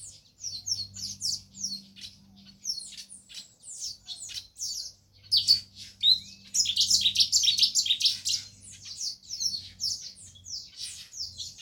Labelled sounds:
Black-headed Weaver (Ploceus melanocephalus)
- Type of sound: song